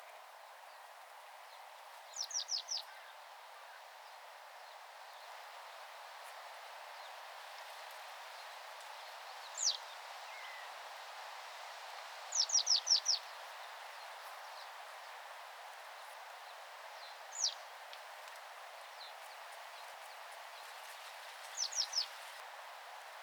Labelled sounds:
Citrine Wagtail (Motacilla citreola)
- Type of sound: song
- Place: Gmina Poraj (near Masłońskie), myszkowski, śląskie, Poland
- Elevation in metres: 280
- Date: 2018-05-13 10:00